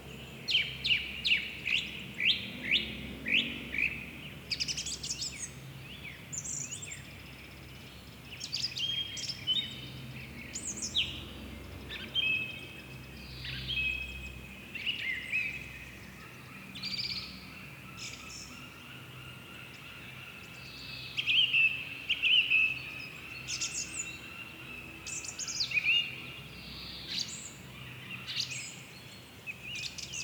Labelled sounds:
Song Thrush (Turdus philomelos)
- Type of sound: song